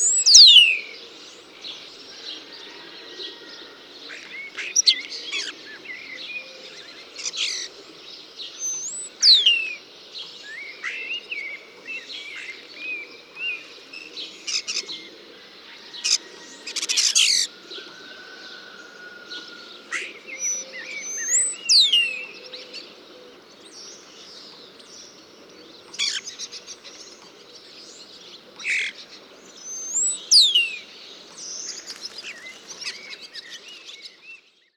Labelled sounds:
Spotless Starling (Sturnus unicolor)
- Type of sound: song